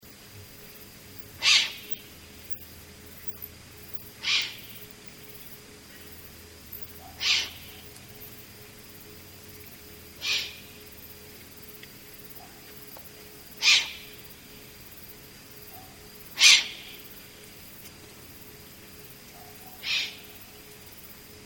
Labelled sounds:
Eurasian Eagle-Owl (Bubo bubo)
- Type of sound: call
- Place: Lleida, El Segrià, Catalunya, Spain
- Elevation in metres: 170
- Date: 2022-08-16 04:00